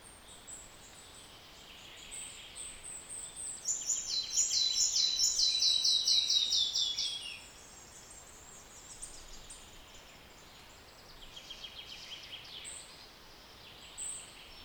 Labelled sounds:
Red-breasted Flycatcher (Ficedula parva)
- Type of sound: song